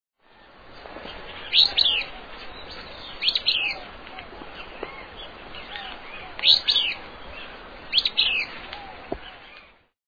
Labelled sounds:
Willow Flycatcher (Empidonax traillii)
- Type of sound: song
- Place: am El Salvador Loma El Barquito (La Union department)
- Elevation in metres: 0